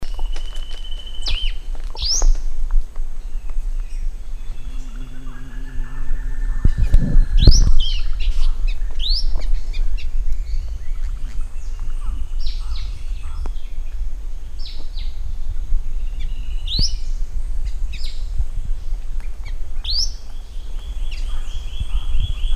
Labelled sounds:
White-winged Shrike-Tanager (Lanio versicolor)
- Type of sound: call, song
- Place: Pousada Rio Azul, PA, Brazil
- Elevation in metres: 240
- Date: 2007-10-07 08:06
- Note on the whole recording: A male, scored for calls. A large mixed flock formed around this bird mere moments after he sang